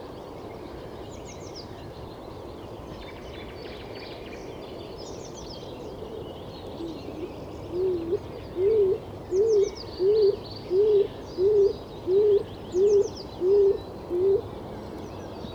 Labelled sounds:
Stock Dove (Columba oenas)
- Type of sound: song